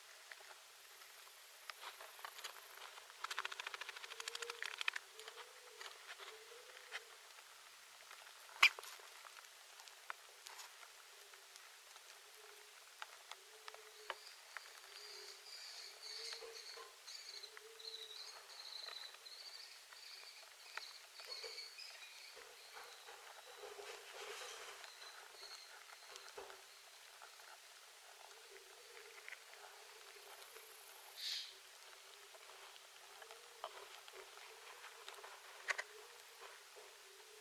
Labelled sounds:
Lesser Kestrel (Falco naumanni)
- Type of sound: begging call